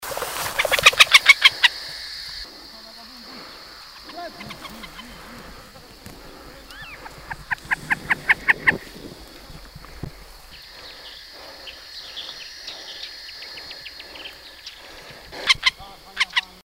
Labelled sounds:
Madagascar Snipe (Gallinago macrodactyla)
- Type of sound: call, flight call
- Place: Mananara Lodge, Anjozorobe, Madagascar
- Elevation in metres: 1300
- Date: 2013-12-15 09:30